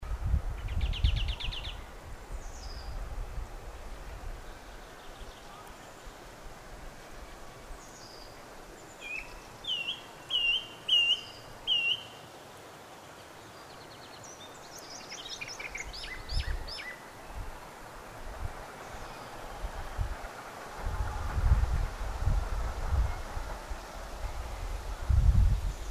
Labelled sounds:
Mistle Thrush (Turdus viscivorus)
- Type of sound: song
- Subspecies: viscivorus
- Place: Klampenborg, Lyngby-Taarbæk Municipality, Capital Region of Denmark, Denmark
- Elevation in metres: 20
- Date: 2016-05-14 12:00